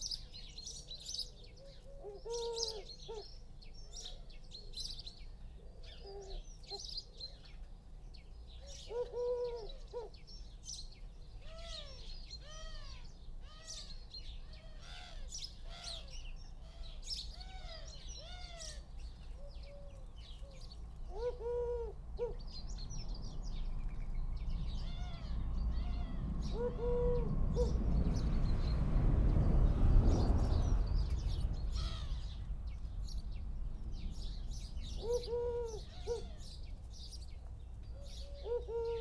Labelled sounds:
Eurasian Collared Dove (Streptopelia decaocto)